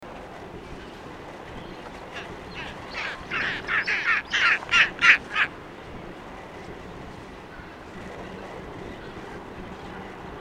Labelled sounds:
Brown Skua (Stercorarius antarcticus)
- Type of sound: call
- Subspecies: antarcticus
- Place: Carcass Island, Falkland Islands, United Kingdom
- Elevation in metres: 10
- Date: 2015-02-07 16:00
- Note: natural vocalization; calls from the same pair as in XC254075